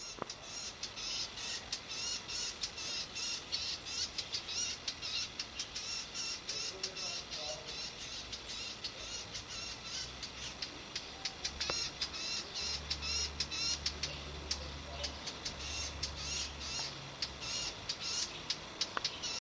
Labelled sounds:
Eurasian Blackcap (Sylvia atricapilla)
- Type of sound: alarm call
- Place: Klein Schöppenstedt, Germany
- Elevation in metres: 96
- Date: 2018-05-13 10:15
- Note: many raspy type calls